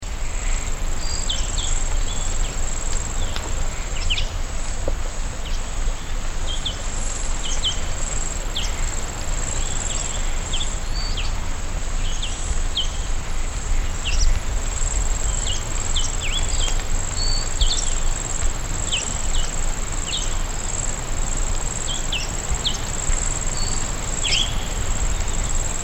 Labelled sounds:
Chestnut Munia (Lonchura atricapilla)
- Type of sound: call
- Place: Ngarmeduu Bay Conservation Area, Koror, Palau
- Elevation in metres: 10